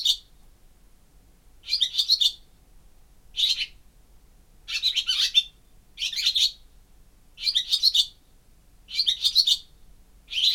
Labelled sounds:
Barn Swallow (Hirundo rustica)
- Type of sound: call